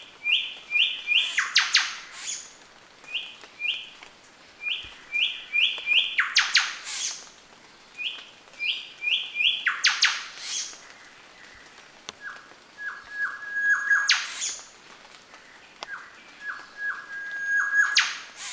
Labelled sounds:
Oriole Whistler (Pachycephala orioloides)
- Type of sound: song